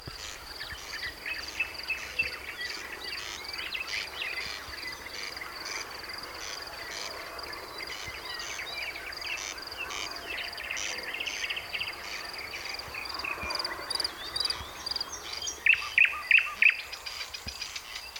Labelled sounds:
Thrush Nightingale (Luscinia luscinia)
- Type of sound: song
- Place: Turaŭ, Žytkavicki rajon, Homieĺskaja voblasć, Belarus
- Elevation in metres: 130
- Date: 2018-05-19
- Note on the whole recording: from Turov Area, coordinates are NOT the exact location!